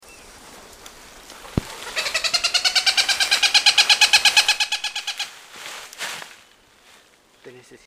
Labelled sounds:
Chilean Hawk (Accipiter chilensis)
- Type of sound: call
- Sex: female, male
- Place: Chicauma, Chile
- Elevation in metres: 690